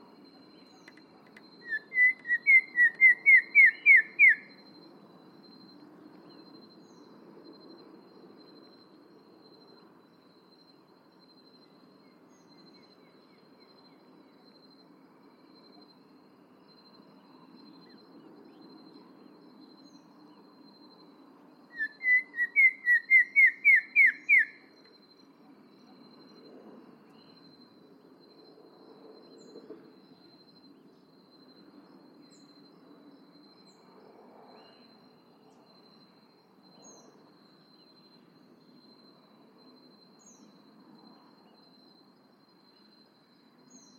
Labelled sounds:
White-browed Antpitta (Hylopezus ochroleucus)
- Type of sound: song
- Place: Crato, Ceará, Brazil
- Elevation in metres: 950
- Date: 2017-03-04 06:00